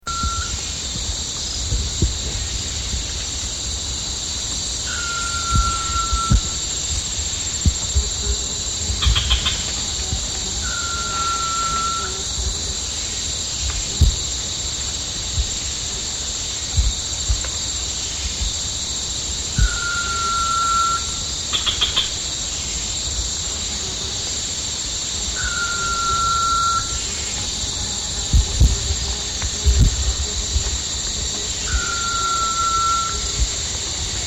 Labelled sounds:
Black-crowned Pitta (Erythropitta ussheri)
- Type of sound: song
- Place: Sabah: Sepilok, Borneo, Malaysia
- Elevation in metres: 30
- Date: 1996-12-24 09:30